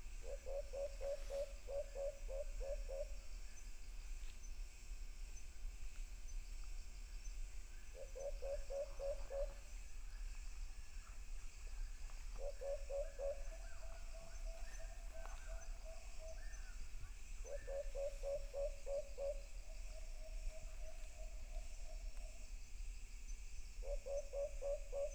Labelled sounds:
Alor Boobook (Ninox plesseni)
- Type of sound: call